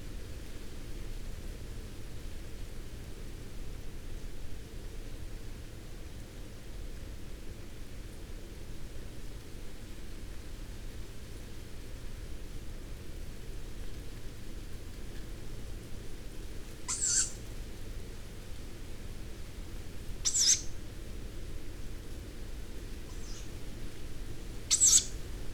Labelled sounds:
Tawny Owl (Strix aluco)
- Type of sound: call